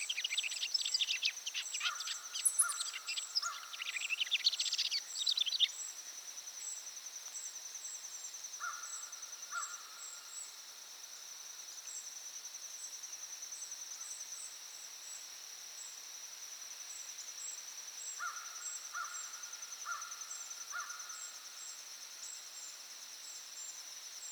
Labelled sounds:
House Wren (Troglodytes aedon)
- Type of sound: song